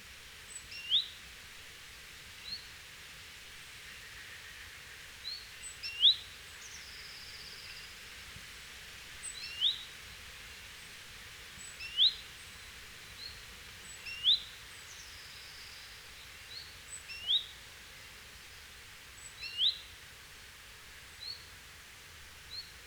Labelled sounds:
Great Tit (Parus major)